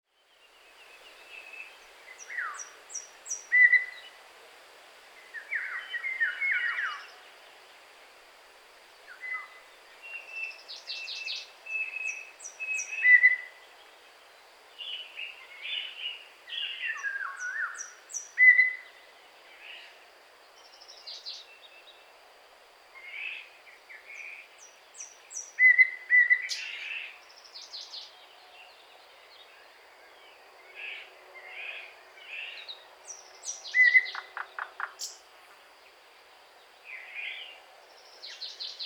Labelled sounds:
Thrush Nightingale (Luscinia luscinia)
- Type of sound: song
- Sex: male
- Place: Gmina Szydłowo (near Garlino), Mława County, Masovian Voivodeship, Poland
- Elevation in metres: 140
- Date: 2014-05-17 18:00
- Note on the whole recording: This is part of the recording XC329703